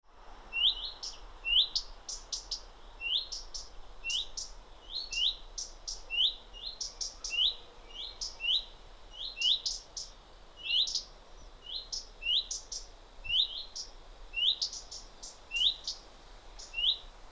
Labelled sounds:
Common Redstart (Phoenicurus phoenicurus)
- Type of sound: alarm call
- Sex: female, male
- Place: Gmina Lipowiec Kościelny (near Mława), mławski, mazowieckie, Poland
- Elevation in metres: 140
- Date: 2019-06-30 11:00
- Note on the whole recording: Male in the foreground